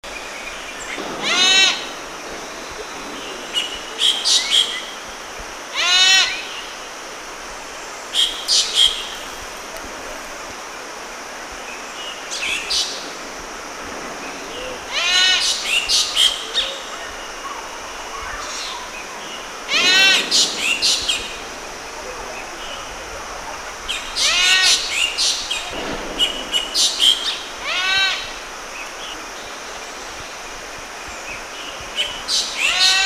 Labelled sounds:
Sri Lanka Grey Hornbill (Ocyceros gingalensis)
- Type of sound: call
- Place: Kudawa area, Sri Lanka
- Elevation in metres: 100
- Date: 2007-03-05 16:00